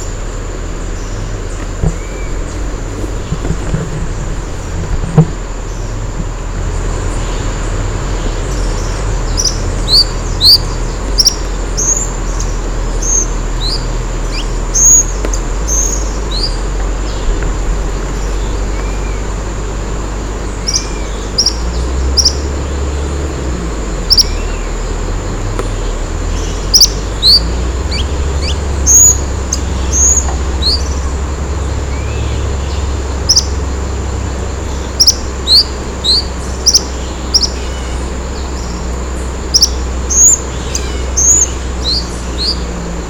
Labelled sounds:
Scaly-breasted Hummingbird (Phaeochroa cuvierii)
- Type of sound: song